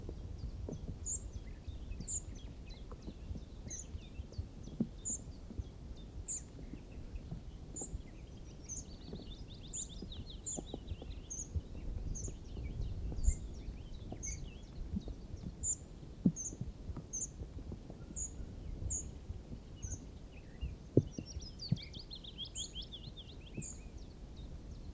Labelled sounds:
Spotted Flycatcher (Muscicapa striata)
- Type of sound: song
- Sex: male
- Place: Herdla, Askøy, Vestland, Norway
- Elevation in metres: 20
- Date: 2021-05-23 08:00